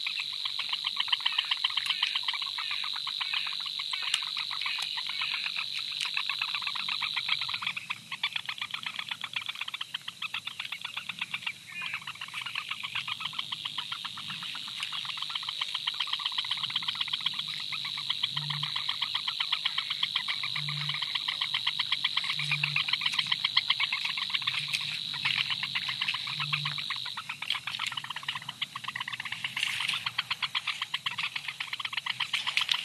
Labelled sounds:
Eurasian Bittern (Botaurus stellaris)
- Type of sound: begging call